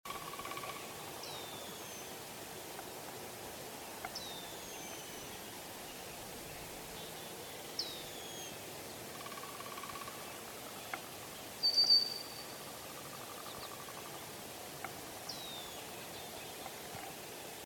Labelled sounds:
Red-winged Blackbird (Agelaius phoeniceus)
- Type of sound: call
- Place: Stony Creek Metropark, Macomb County, Michigan, United States
- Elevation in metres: 240
- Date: 2016-04-19 11:00